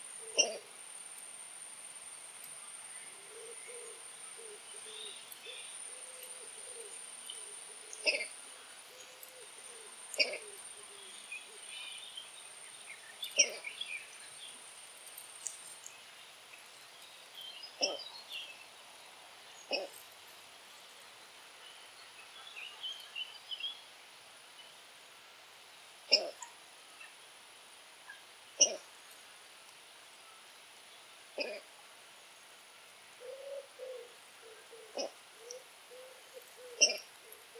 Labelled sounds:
Water Rail (Rallus aquaticus)
- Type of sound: call